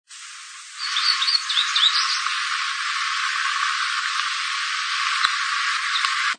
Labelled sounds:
Indigo Bunting (Passerina cyanea)
- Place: Tommy Thompson Park (ex-Leslie Street Spit, cerca de Toronto), Toronto Division, Ontario, Canada
- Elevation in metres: 80
- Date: 2006-08-19 10:00
- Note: No comments